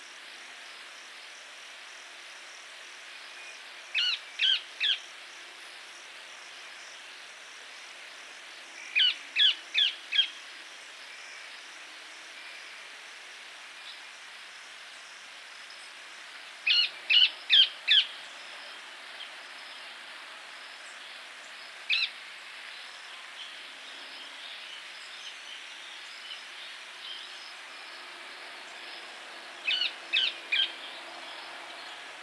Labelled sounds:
Black-hooded Antwren (Formicivora erythronotos)